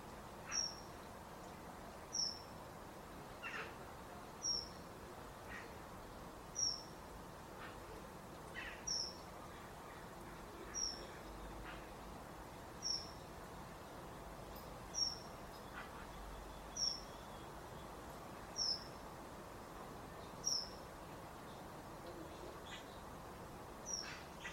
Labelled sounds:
Dunnock (Prunella modularis)
- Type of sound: begging call